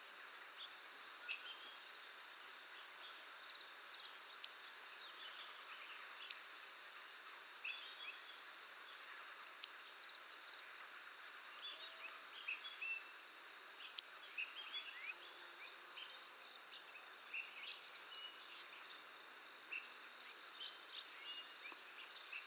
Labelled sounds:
Grey Wagtail (Motacilla cinerea)
- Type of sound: call